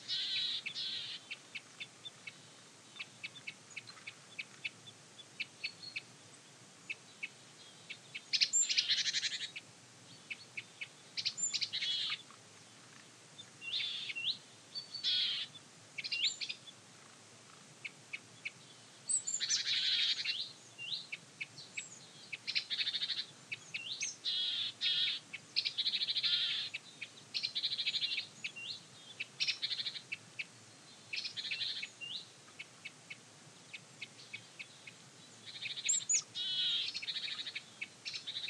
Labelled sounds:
Parrot Crossbill (Loxia pytyopsittacus)